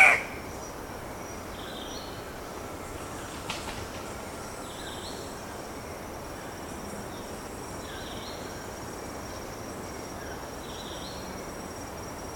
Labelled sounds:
Andean Cock-of-the-rock (Rupicola peruvianus)